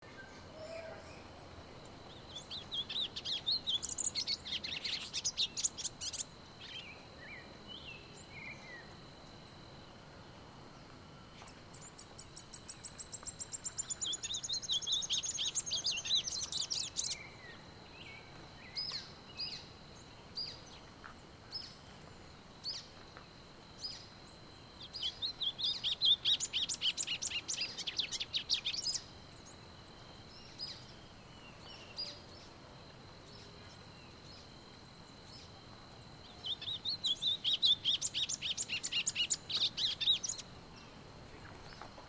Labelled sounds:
Grey Seedeater (Sporophila intermedia)
- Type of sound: song
- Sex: male
- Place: El 18, Valle del Cauca, Colombia
- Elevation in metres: 1900
- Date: 2010-02-02 07:00